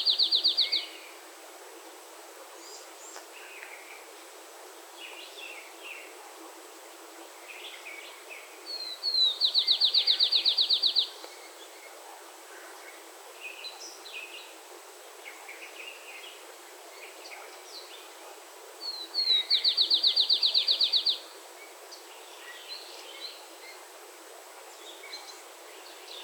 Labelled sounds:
Field Sparrow (Spizella pusilla)
- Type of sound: song